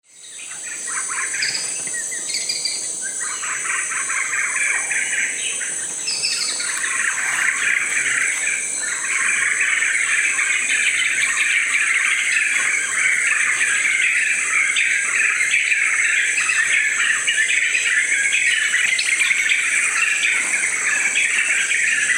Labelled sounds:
White-fronted Nunbird (Monasa morphoeus)
- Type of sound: call
- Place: Pantiacolla Lodge, Madre de Dios, Peru
- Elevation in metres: 420
- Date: 2019-09-27 16:15